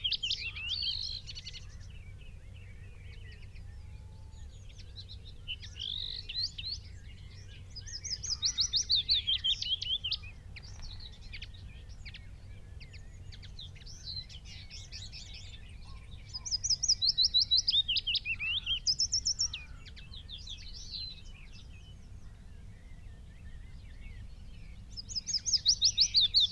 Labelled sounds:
Willow Warbler (Phylloscopus trochilus)
- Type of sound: song